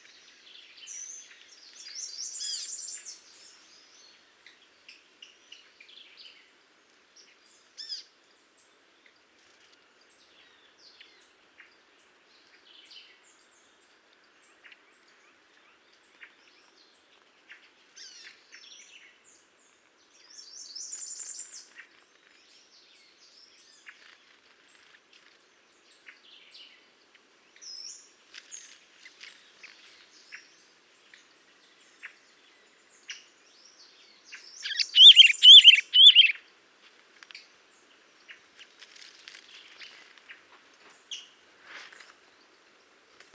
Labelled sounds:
Grey-eyed Greenlet (Hylophilus amaurocephalus)
- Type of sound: song